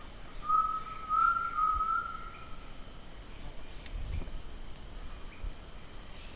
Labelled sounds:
Undulated Tinamou (Crypturellus undulatus)
- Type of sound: song
- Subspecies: vermiculatus
- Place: Jaguar Lodge, Mato Grosso, Brazil
- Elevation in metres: 110
- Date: 2017-07-24 17:00